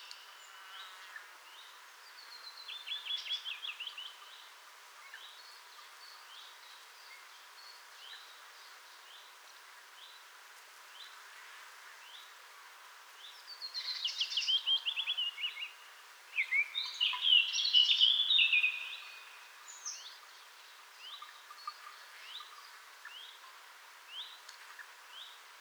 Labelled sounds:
Eurasian Blackcap (Sylvia atricapilla)
- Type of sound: song